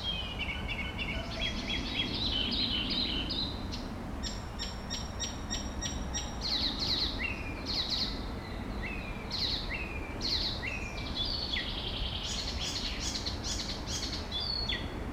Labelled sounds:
Icterine Warbler (Hippolais icterina)